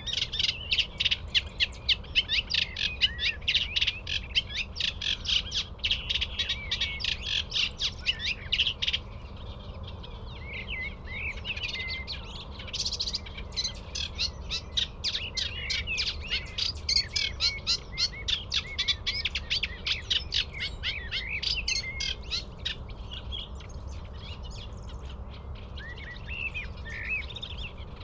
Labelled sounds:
Eurasian Reed Warbler (Acrocephalus scirpaceus)
- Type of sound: song